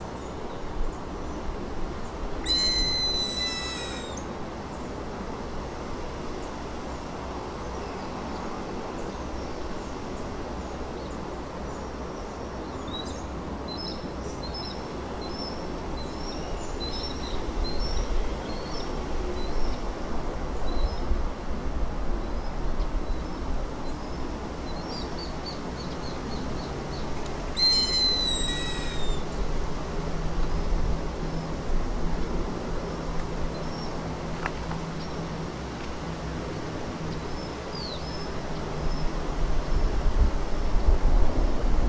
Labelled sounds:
Harris's Hawk (Parabuteo unicinctus)
- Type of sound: call
- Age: juvenile
- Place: Bosque de los Constituyentes, Rosario, Argentina
- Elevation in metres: 20
- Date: 2024-02-13 11:00
- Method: in the hand
- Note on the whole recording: Juvenil posado a gran altura en un Eucaliptus, en las cercanias del adulto (¿hembra o macho?) que en un momento de la grabación vocaliza también. Juvenile perched at a high altitude in a Eucalyptus, in the vicinity of the adult (female or male?) that also vocalizes in the recording